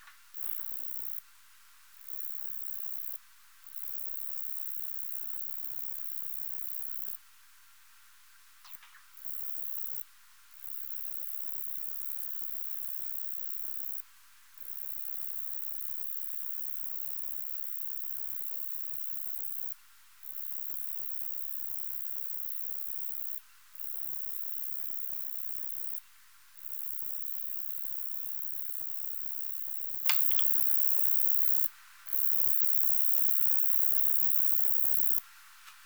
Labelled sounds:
Roesel’s Bush-cricket (Roeseliana roeselii)
- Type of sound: calling song
- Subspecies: roeselii
- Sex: male
- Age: adult
- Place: Baden-Württemberg, Utzenfeld b.Todtnau, Schwarzwald, Germany
- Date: 1979-10-14
- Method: studio recording
- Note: Filename: mero7901_250.wav; light: position-detection lamp; tape no.: R79-3